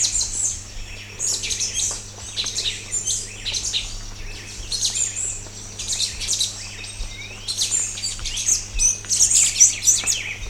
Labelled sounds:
Ochre-breasted Tanager (Chlorothraupis stolzmanni)
- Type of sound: song